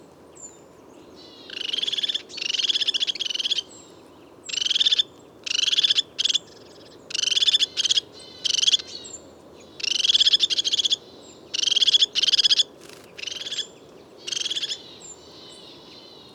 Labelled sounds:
European Crested Tit (Lophophanes cristatus)
- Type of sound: call
- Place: Kurmenes pagasts, Latvia
- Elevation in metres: 60
- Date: 2007-09-24 08:06